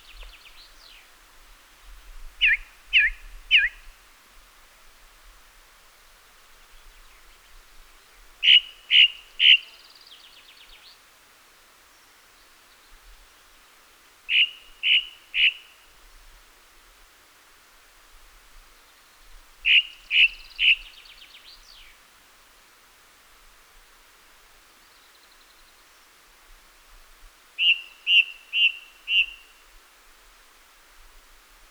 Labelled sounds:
Ring Ouzel (Turdus torquatus)
- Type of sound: song